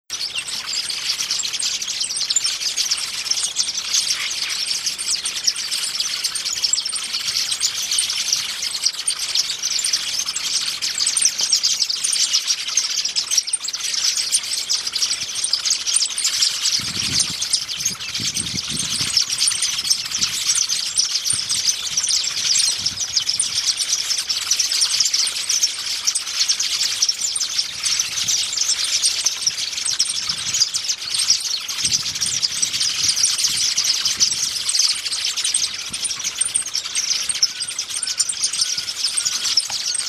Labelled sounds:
Saffron Finch (Sicalis flaveola)
- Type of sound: song
- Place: Reserva do Setor Sítio de Recreio Caraíbas-Goiânia, Goiás, Brazil
- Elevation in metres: 750
- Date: 2018-11-06 18:10